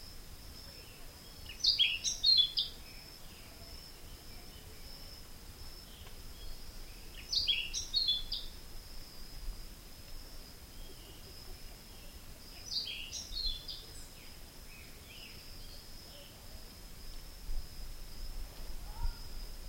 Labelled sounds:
Orange-billed Nightingale-Thrush (Catharus aurantiirostris)
- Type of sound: song